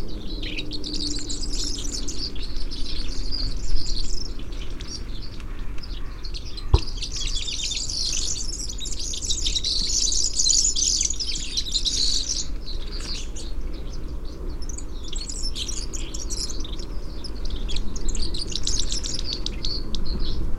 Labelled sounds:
Corn Bunting (Emberiza calandra)